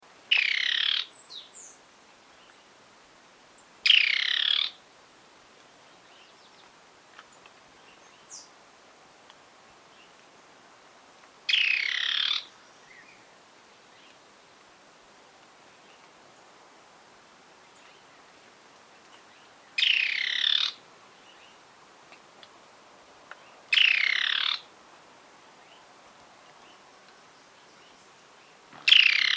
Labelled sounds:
Grey-headed Antbird (Ampelornis griseiceps)
- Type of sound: song
- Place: Utuana NR, Loja, Ecuador
- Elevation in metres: 2500
- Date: 2018-03-27